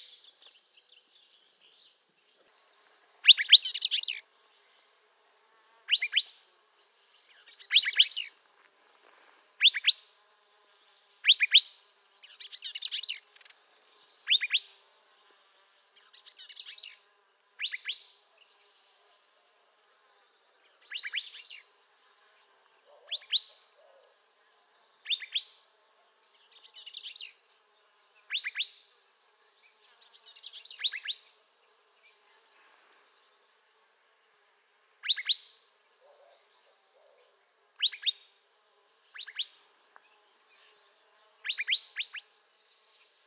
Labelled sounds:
Curve-billed Thrasher (Toxostoma curvirostre)
- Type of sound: call